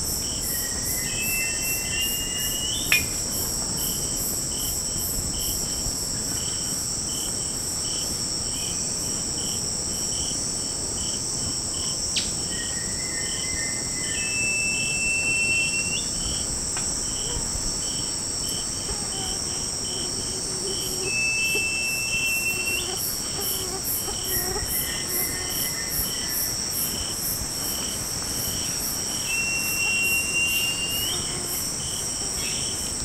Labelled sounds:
White-masked Antbird (Pithys castaneus)
- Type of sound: song